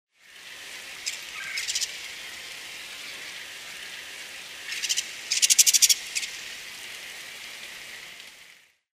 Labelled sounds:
Common Starling (Sturnus vulgaris)
- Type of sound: call, flight call
- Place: Flamingo Campground, Everglades National Park, Florida, United States
- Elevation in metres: 0
- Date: 2014-05-24 11:00
- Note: three on bench, flight at end